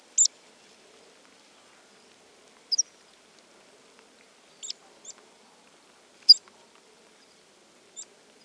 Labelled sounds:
Meadow Pipit (Anthus pratensis)
- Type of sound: call
- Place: Ortenaukreis (near Sasbachwalden), Freiburg, Baden-Württemberg, Germany
- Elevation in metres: 1200
- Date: 2020-07-15 08:00